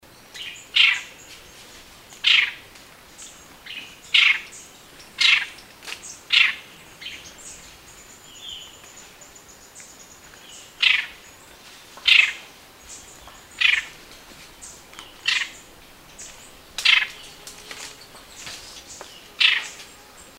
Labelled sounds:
Bar-winged Oriole (Icterus maculialatus)
- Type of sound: call
- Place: Finca Las Nubes, overlook 1, Guatemala
- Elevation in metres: 1200
- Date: 2013-03-07 10:00